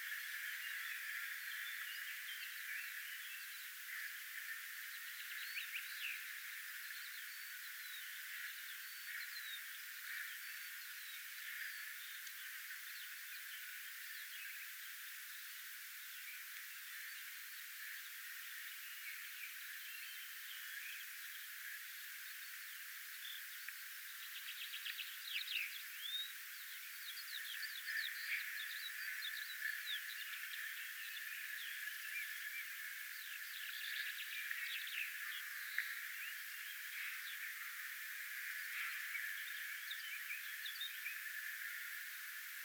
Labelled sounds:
Eurasian Skylark (Alauda arvensis)
- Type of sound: flight call